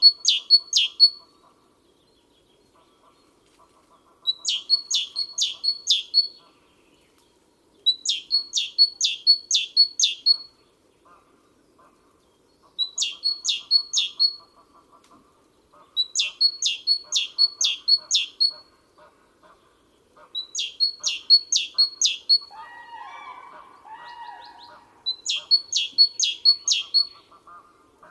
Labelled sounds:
Great Tit (Parus major)
- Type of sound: song